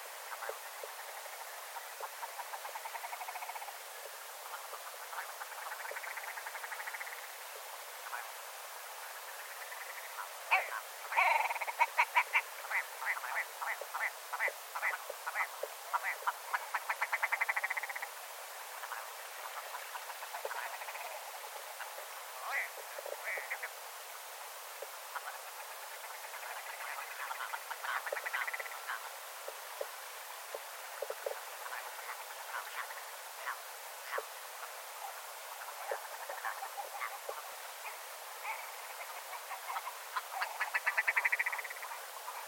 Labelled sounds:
Willow Ptarmigan (Lagopus lagopus)